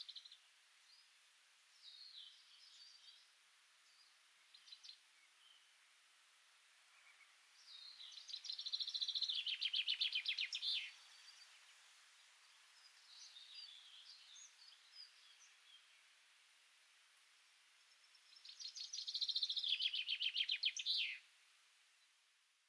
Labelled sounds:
Common Chaffinch (Fringilla coelebs)